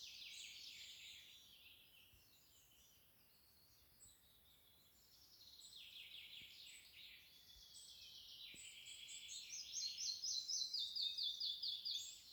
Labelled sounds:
Red-breasted Flycatcher (Ficedula parva)
- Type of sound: song